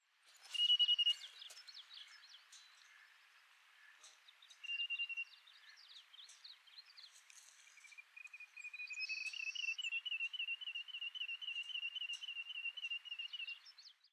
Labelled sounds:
Wandering Tattler (Tringa incana)
- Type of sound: call
- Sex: male
- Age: adult
- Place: Stikine Region (near Bear Camp), Stikine Region, British Columbia, Canada
- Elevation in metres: 900
- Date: 2022-05-30 12:10